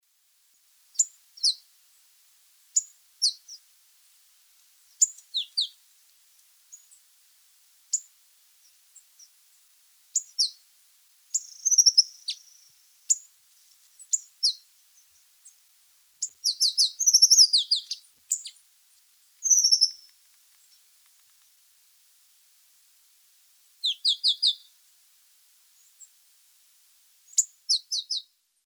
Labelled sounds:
Red-hooded Tanager (Piranga rubriceps)
- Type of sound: call, song, calls
- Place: Napo: 'Cabañas San Isidro', 1-2 km SW Cosanga, Ecuador
- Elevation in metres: 2150